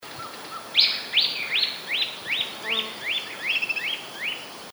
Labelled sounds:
Olivaceous Woodcreeper (Sittasomus griseicapillus)
- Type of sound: song
- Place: Itatiaia National Park - Caminho dos Esquilos, Brazil
- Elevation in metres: 950
- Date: 2010-10-23 11:06